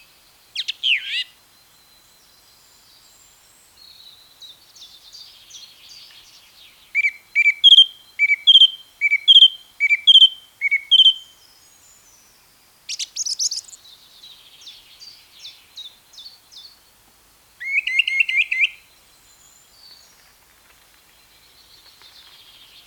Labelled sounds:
Song Thrush (Turdus philomelos)
- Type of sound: song